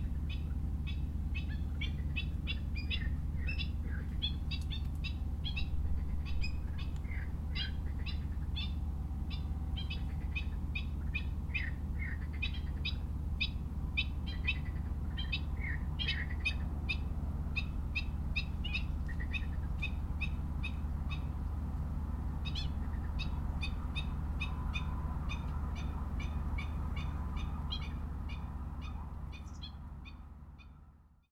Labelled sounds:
Black-winged Stilt (Himantopus himantopus)
- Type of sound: alarm call